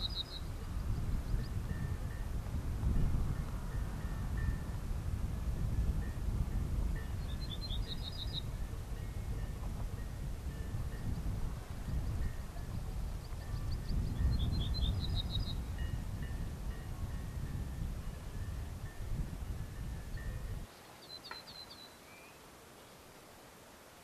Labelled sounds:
Ortolan Bunting (Emberiza hortulana)
- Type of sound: song